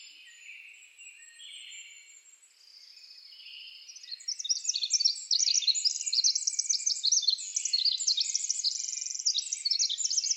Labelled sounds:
Pacific Wren (Troglodytes pacificus)
- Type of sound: song